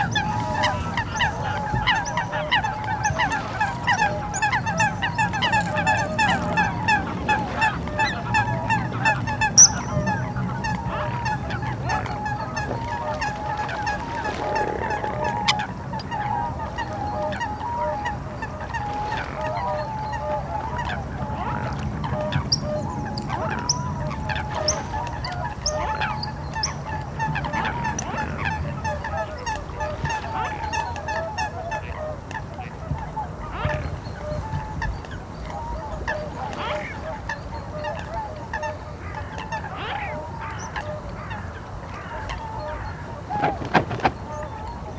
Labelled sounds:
Eurasian Coot (Fulica atra)
- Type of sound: call
- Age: adult
- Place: Ermatingen, Kreuzlingen, Thurgau, Switzerland
- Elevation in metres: 400
- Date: 2021-01-30 11:29
- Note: Diese Blässhühner waren heute so aktiv und laut, dass man andere Vogelarten nicht richtig aufnehmen konnte